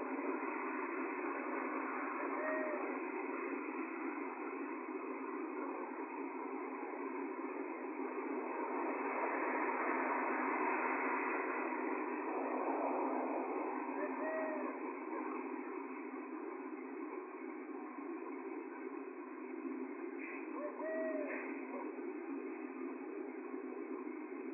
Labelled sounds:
Eurasian Collared Dove (Streptopelia decaocto)